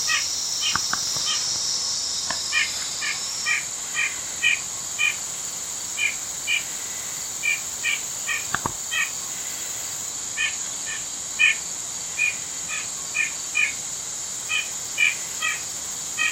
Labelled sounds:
White-breasted Nuthatch (Sitta carolinensis)
- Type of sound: call
- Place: Green Township (near Cincinnati), Hamilton County, Ohio, United States
- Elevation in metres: 260
- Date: 2021-09-07 11:00
- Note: Bird calling incessantly. Noise reduction and high-pass filter applied. Most of background noise was insects and observer handling and breathing